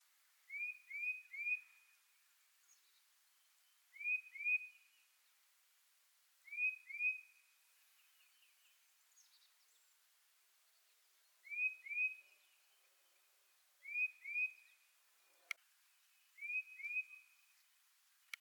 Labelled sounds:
Tufted Titmouse (Baeolophus bicolor)
- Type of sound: song
- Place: North Carolina (near Raleigh), Wake County, North Carolina, United States
- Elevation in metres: 110
- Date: 2017-04-08 17:00